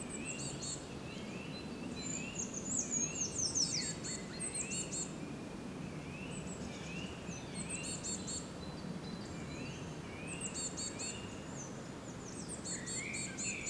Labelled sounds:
Eurasian Treecreeper (Certhia familiaris)
- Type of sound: song